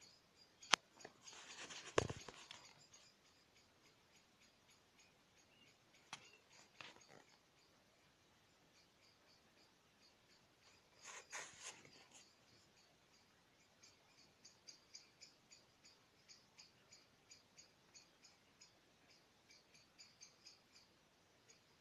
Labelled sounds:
Common Blackbird (Turdus merula)